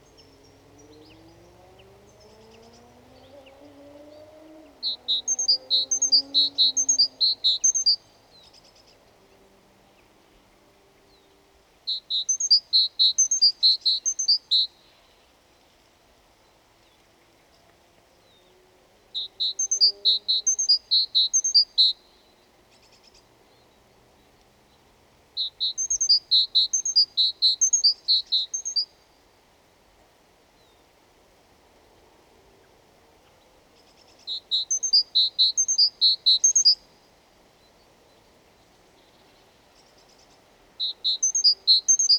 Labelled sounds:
Great Tit (Parus major)
- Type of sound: song